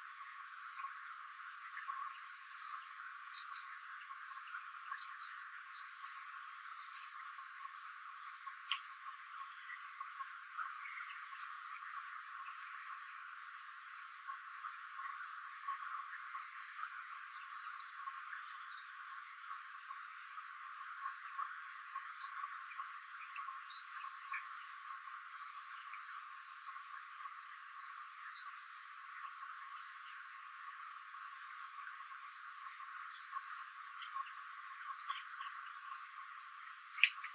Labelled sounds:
Hawfinch (Coccothraustes coccothraustes)